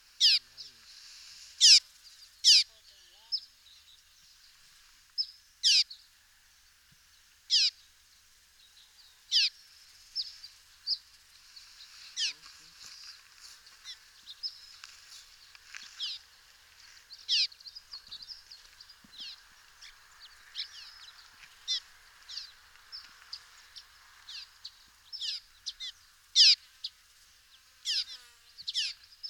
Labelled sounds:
American Cliff Swallow (Petrochelidon pyrrhonota)
- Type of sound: flight call
- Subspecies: melanogaster
- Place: Topolobampo, Ahome, Sinaloa, Mexico
- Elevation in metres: 0
- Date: 2020-07-02 07:00
- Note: wildtronics mono amplifed tascam dr05